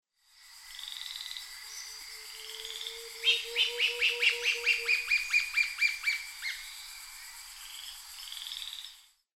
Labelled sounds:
Planalto Woodcreeper (Dendrocolaptes platyrostris)
- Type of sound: song
- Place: Reserva Guainumbi, São Luiz do Paraitinga, São Paulo, Brazil
- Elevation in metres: 1000
- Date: 2011-01-03 08:00